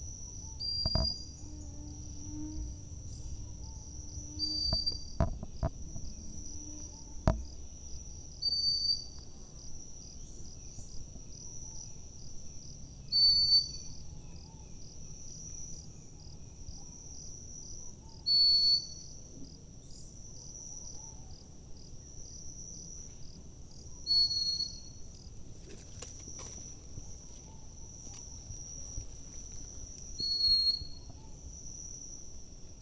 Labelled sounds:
Southern Nightingale-Wren (Microcerculus marginatus)
- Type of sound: song